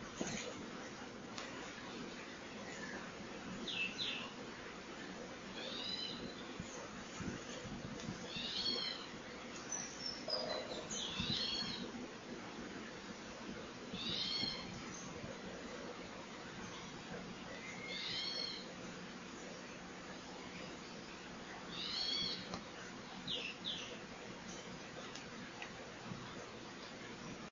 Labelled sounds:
Slaty-backed Nightingale-Thrush (Catharus fuscater)
- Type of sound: call